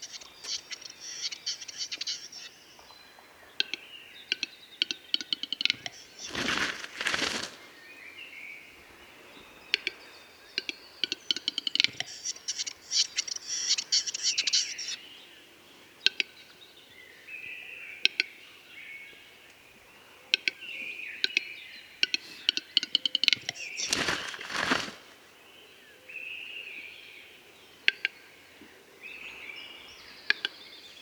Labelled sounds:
Western Capercaillie (Tetrao urogallus)
- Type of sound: song